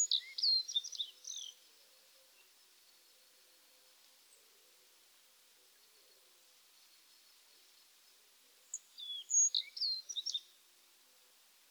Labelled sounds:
Black-faced Bunting (Emberiza spodocephala)
- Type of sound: song